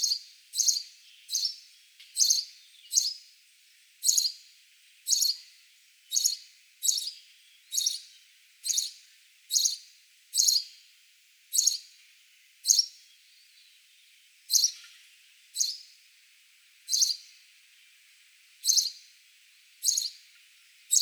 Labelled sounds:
Eurasian Tree Sparrow (Passer montanus)
- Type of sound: call